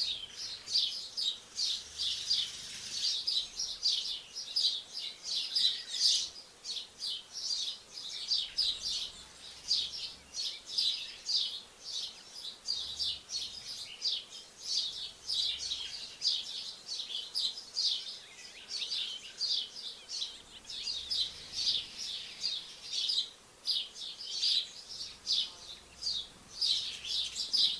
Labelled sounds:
House Sparrow (Passer domesticus)